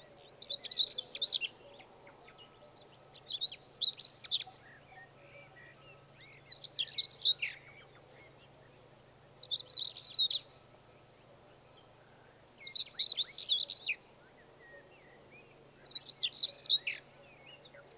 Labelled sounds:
European Stonechat (Saxicola rubicola)
- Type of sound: song